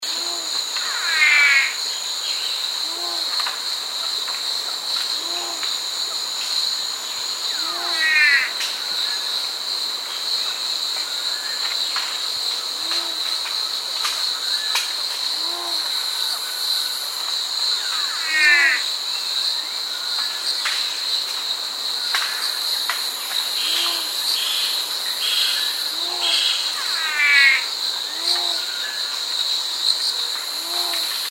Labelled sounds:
Long-tailed Manakin (Chiroxiphia linearis)
- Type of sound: call
- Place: Hacienda Dorada, Guanacaste, Costa Rica
- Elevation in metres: 10
- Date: 2005-03-19 16:30
- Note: Male. Admin note: remove ssp fastuosa per IOC 3.3. updates ("Treat as monotypic following Kirwin 2011")